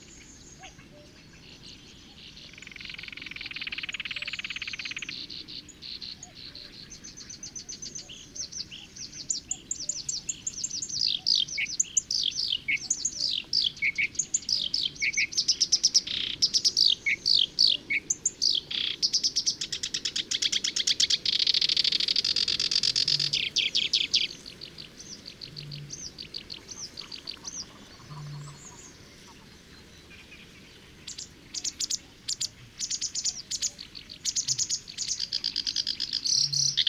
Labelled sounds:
Black-browed Reed Warbler (Acrocephalus bistrigiceps)
- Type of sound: song